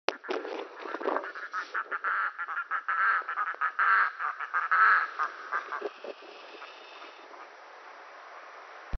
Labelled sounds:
Red-throated Loon (Gavia stellata)
- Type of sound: flight call
- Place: Kirkenes, Sør-Varanger, Troms og Finnmark, Norway
- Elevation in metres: 20
- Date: 2006-09-11 07:30